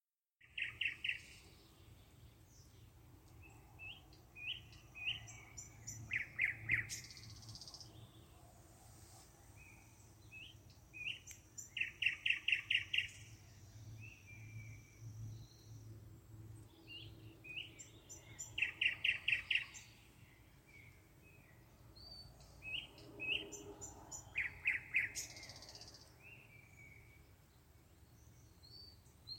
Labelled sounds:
Thrush Nightingale (Luscinia luscinia)
- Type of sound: song
- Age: adult
- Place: Kurevere, Otepää Parish, Valga maakond, Estonia
- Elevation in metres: 5
- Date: 2021-05-25 22:00